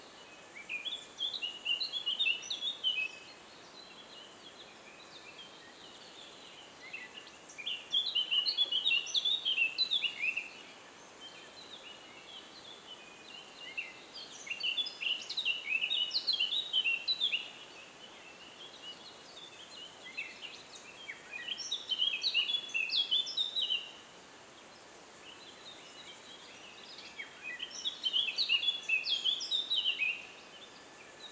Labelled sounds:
Eurasian Blackcap (Sylvia atricapilla)
- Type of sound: song
- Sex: male
- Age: adult
- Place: Dubrava, Brescki rajon, Brest Region, Belarus
- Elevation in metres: 160
- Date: 2023-07-03 09:10